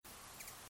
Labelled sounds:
Black-chinned Hummingbird (Archilochus alexandri)
- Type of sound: call
- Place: Panamint, Inyo County, California, United States
- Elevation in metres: 750
- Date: 2021-04-26 05:30
- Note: Only what sounds like the "eep" vocalization. See this recording XC297544 for a more frequently uttered example